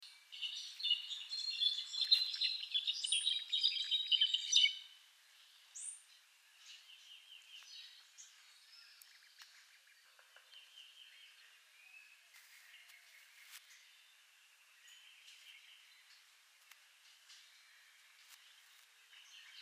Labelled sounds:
Brown-backed Solitaire (Myadestes occidentalis)
- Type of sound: song
- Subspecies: occidentalis
- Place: Reserva Ecológica Sierra de San Juan--La Noria, Nayarit, Mexico
- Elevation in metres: 1300
- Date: 2019-04-26 07:39
- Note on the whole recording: first song in flight, subsequent ones perched